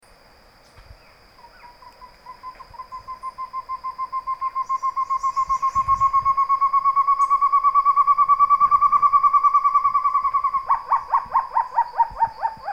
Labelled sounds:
Short-tailed Antthrush (Chamaeza campanisona)
- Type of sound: song
- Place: Carabaya, Puno Region, Peru
- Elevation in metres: 1100
- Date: 2013-06-15 16:30